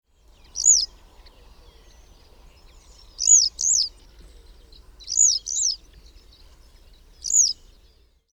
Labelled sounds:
Western Yellow Wagtail (Motacilla flava)
- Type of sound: call
- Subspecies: iberiae
- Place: Embalse da Fervenza, Brandomil, Zas, Galicia, Spain
- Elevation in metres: 280
- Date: 2023-04-15 11:30